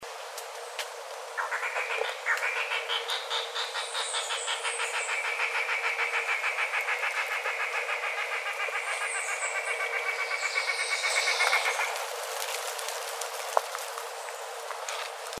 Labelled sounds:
Puerto Rican Lizard Cuckoo (Coccyzus vieilloti)
- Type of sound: song
- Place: Laguna Tortuguero, Puerto Rico
- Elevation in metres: 20
- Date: 2010-04-04 13:00
- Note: Song in response to playback. In semi-deciduous woodland